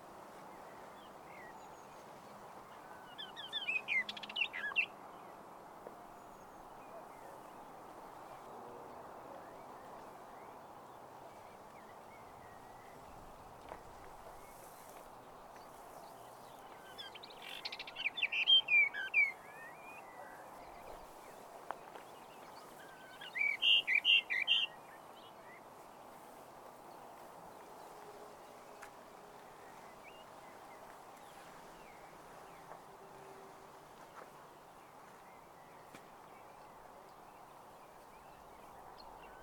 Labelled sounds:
Western Orphean Warbler (Curruca hortensis)
- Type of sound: song